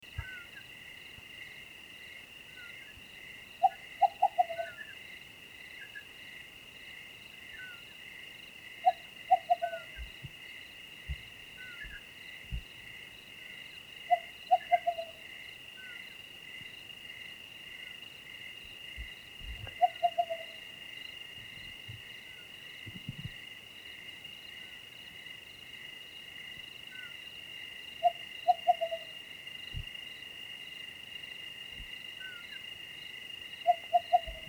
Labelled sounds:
Western Screech Owl (Megascops kennicottii)
- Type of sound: alarm call, song
- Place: Sonoita, Santa Cruz County, Arizona, United States
- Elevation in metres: 1500
- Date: 2016-06-19 23:30
- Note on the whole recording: Wide canyon oak woodland meets sonoran desert grassland. Owl was in a thicket of large Emory Oaks in the canyon bottom. I happened to be camped here quite passively, just sleeping on a cot making very little noise. Did not use any playback and just started recording as the owl became vocal during the night